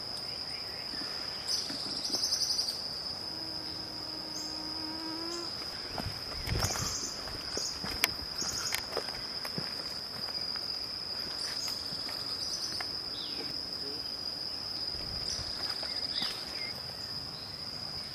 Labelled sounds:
Southern Bristle Tyrant (Pogonotriccus eximius)
- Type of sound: song
- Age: adult
- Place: PN Iguacu, Parana state, Brazil
- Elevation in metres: 220
- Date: 2023-11-21 7:35
- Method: in the hand